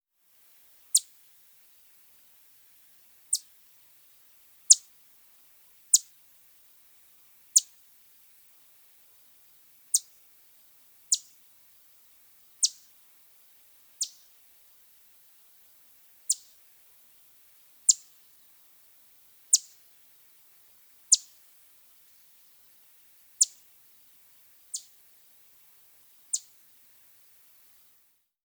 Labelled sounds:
American Yellow Warbler (Setophaga aestiva)
- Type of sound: call
- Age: adult
- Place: Patagonia Lake SP, Santa Cruz County, Arizona, United States
- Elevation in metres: 1200
- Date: 2022-05-03 05:51